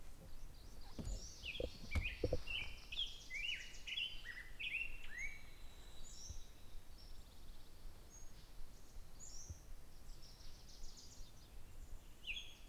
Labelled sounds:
Black-headed Grosbeak (Pheucticus melanocephalus)
- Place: Vernonia, Columbia County, Oregon, United States
- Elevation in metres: 480
- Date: 2021-05-14 06:30